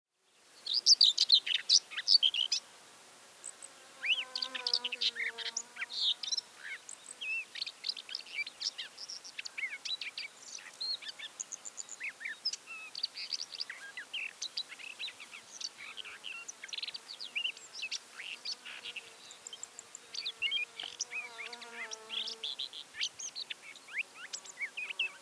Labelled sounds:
Common Whitethroat (Curruca communis)
- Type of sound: song
- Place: Darkesh, Maneh Va Samalqan, North Khorasan Province, Iran
- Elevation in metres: 1700
- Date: 2022-04-30 15:00